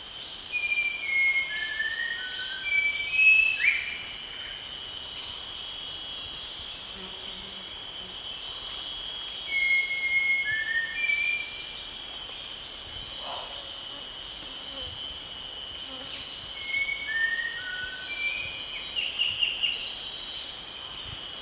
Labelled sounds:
Rufous-crowned Babbler (Malacopteron magnum)